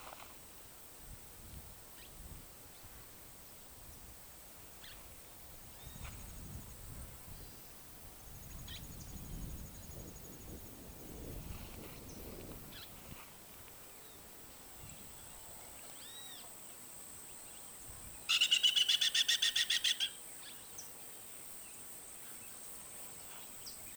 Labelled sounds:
Snail Kite (Rostrhamus sociabilis)
- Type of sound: call
- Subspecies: sociabilis
- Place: Argentina Estancia Pajaro Blanco, Alejandra, San Javier, Santa Fe, Argentina
- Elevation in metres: 70
- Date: 2010-03-21 08:00